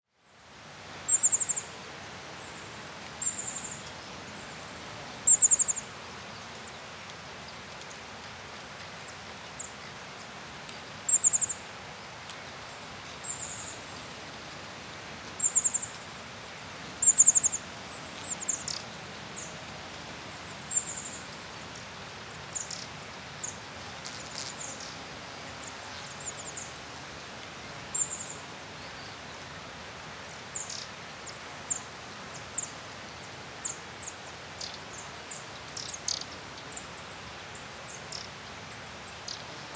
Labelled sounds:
Rufous-fronted Bushtit (Aegithalos iouschistos)
- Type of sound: call
- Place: Polangpati, Rasuwa, Bagmati Province, Nepal
- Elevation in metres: 3100
- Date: 2023-03-05 15:00